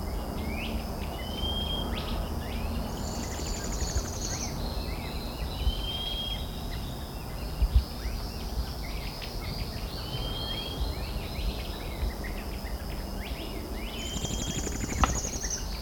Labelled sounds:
Rufous-backed Stipplethroat (Epinecrophylla haematonota)